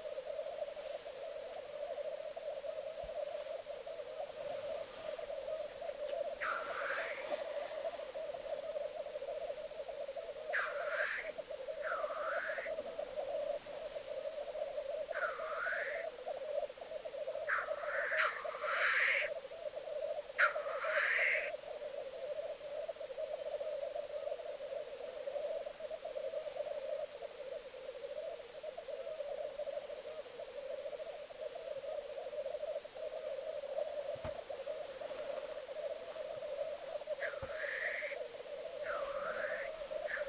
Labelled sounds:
Black Grouse (Lyrurus tetrix)
- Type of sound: lekking